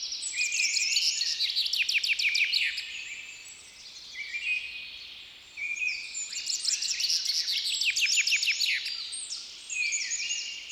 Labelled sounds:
Common Chaffinch (Fringilla coelebs)
- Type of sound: song